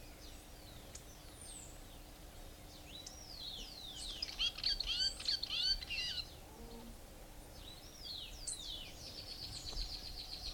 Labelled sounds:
Scarlet-bellied Mountain Tanager (Anisognathus igniventris)